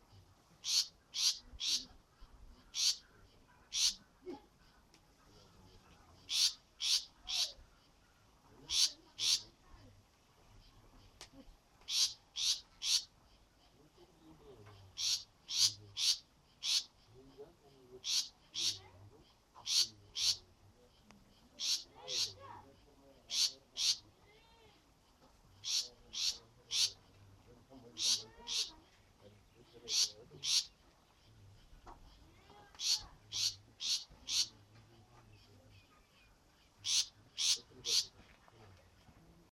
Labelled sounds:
Grey-backed Shrike (Lanius tephronotus)
- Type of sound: call